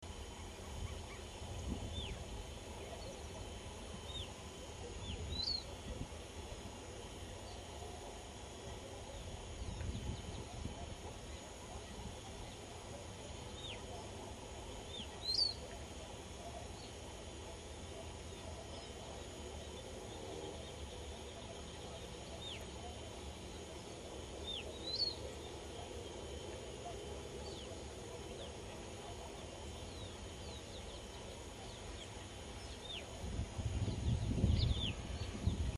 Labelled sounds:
Grey Monjita (Nengetus cinereus)
- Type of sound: call
- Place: Campanero, near Minas, Lavalleja, Uruguay
- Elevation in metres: 00
- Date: 2006-08-20 7:30